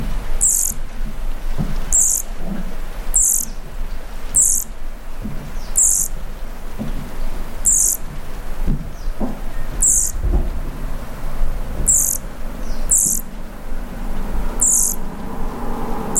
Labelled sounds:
Velvet-purple Coronet (Boissonneaua jardini)
- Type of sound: song
- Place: Mindo Loma, Pichincha, Ecuador
- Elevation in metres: 1900
- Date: 2010-09-19 16:51
- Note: natural vocalization at feeder